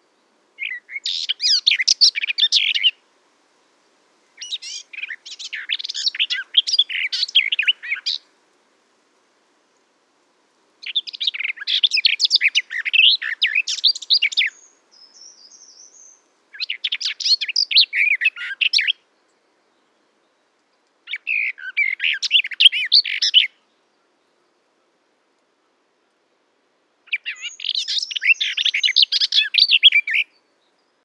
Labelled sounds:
Garden Warbler (Sylvia borin)
- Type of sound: song